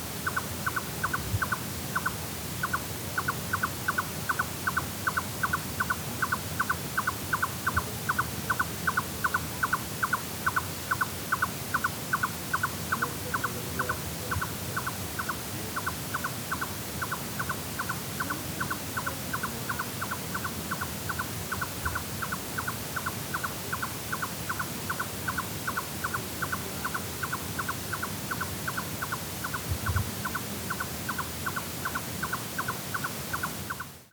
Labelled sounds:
Red-necked Nightjar (Caprimulgus ruficollis)
- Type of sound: song